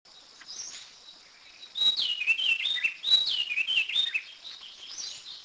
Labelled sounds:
Spot-breasted Wren (Pheugopedius maculipectus)
- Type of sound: song
- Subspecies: petersi
- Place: Finca Esperanza Verde, Matagalpa, Nicaragua
- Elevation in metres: 1120
- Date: 2009-06-29 7:00